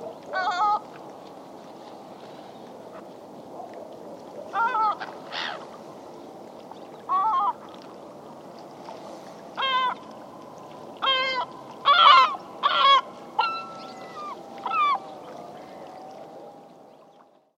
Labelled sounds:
Yellow-legged Gull (Larus michahellis)